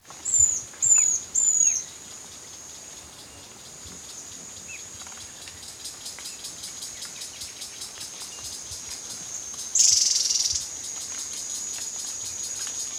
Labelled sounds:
White-eyed Stipplethroat (Epinecrophylla leucophthalma)
- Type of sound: call, song
- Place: Rio Cristalino Jungle Lodge, Mato Grosso, Brazil
- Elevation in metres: 200
- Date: 2005-07-21 11:45